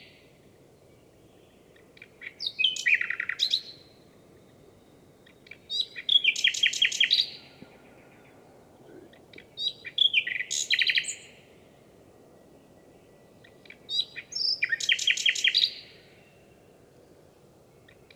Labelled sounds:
Common Nightingale (Luscinia megarhynchos)
- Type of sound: song